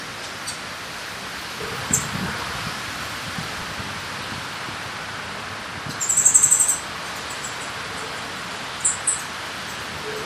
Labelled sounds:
Guira Tanager (Hemithraupis guira)
- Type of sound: song
- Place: Setor Samambaia, mata seca, perto da UFG-Agronomia, Goiânia-Goiás, Brazil
- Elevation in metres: 750
- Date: 2019-12-06 14:39